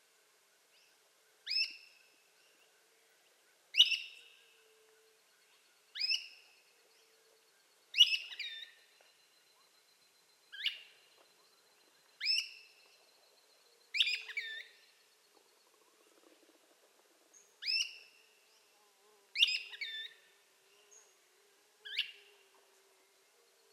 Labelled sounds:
Nutting's Flycatcher (Myiarchus nuttingi)